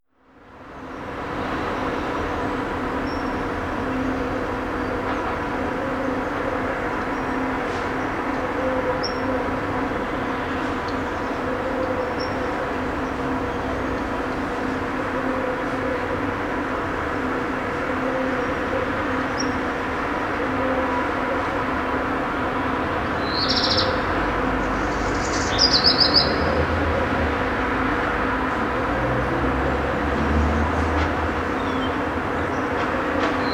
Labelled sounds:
Black Redstart (Phoenicurus ochruros)
- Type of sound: call, song
- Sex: male
- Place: Castelnau-le-Lez, Hérault, Occitanie, France
- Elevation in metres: 40
- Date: 2020-04-02 08:00